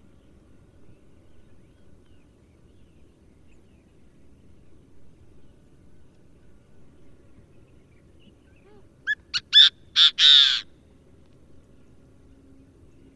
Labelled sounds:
Chinese Francolin (Francolinus pintadeanus)
- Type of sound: song